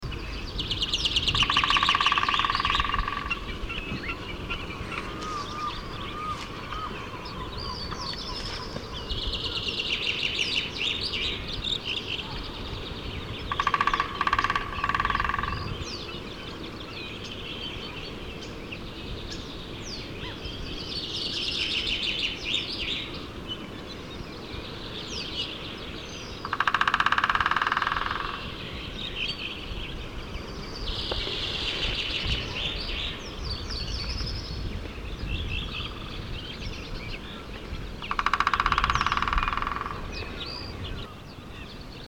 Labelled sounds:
White-backed Woodpecker (Dendrocopos leucotos)
- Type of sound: drumming
- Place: Båtfors, Uppland, Sweden
- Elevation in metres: 0
- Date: 1990-04-16 09:00